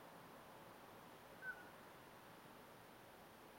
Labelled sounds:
Common Scoter (Melanitta nigra)
- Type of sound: nocturnal flight call
- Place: Dunkerque, Nord, Hauts-de-France, France
- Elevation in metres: 10
- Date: 2020-04-24 03:57